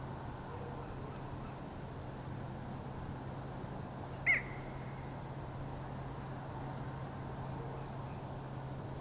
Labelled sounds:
Little Bittern (Ixobrychus minutus)
- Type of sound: nocturnal flight call
- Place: Mouroux, Seine-et-Marne, Île-de-France, France
- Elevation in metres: 140
- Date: 2021-09-12 00:30